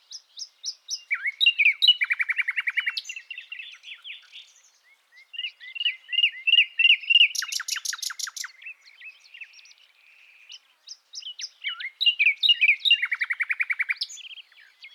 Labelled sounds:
Common Nightingale (Luscinia megarhynchos)
- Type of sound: song